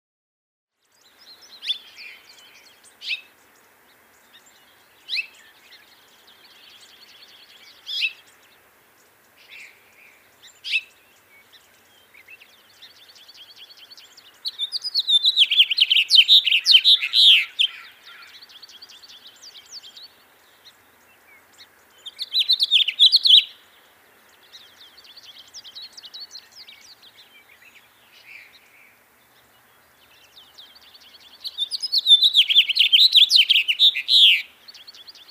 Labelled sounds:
House Finch (Haemorhous mexicanus)
- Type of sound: call
- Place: Bird and Butterfly Garden, Tijuana River Valley Regional Park, San Diego Co, California, United States
- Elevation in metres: 10
- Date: 2012-03-03 09:19